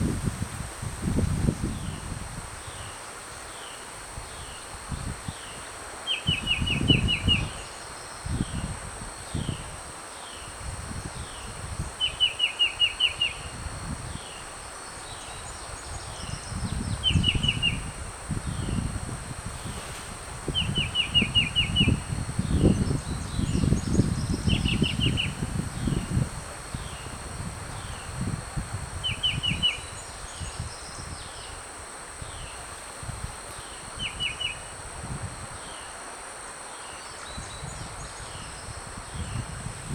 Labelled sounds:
Tufted Titmouse (Baeolophus bicolor)
- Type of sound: song